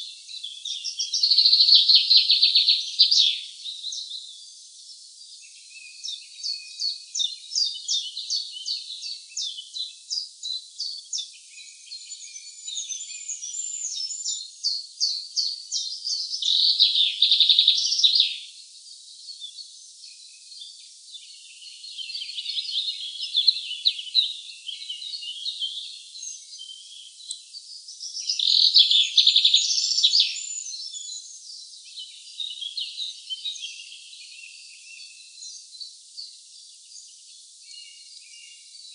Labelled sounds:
Goldcrest (Regulus regulus)
- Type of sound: song